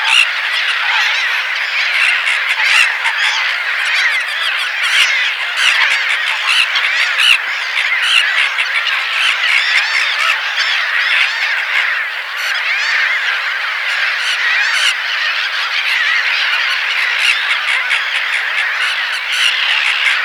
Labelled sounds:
Common Tern (Sterna hirundo)